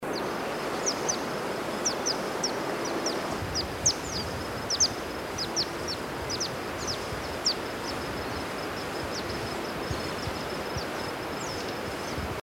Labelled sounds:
Short-tailed Swift (Chaetura brachyura)
- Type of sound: song
- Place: Napo: km 11.6 Narupa-Loreto road, Ecuador
- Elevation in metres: 1350
- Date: 2005-03-26 06:45
- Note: Id.? Over humid primary forest